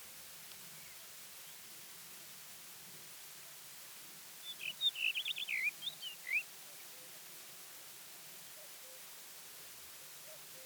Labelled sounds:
Common Rock Thrush (Monticola saxatilis)